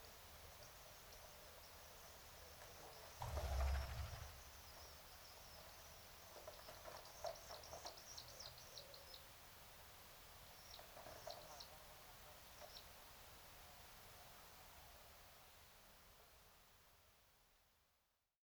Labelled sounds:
White-rumped Swift (Apus caffer)
- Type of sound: begging call